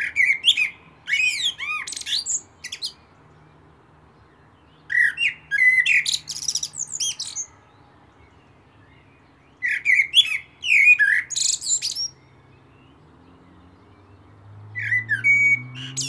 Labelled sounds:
Common Blackbird (Turdus merula)
- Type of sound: song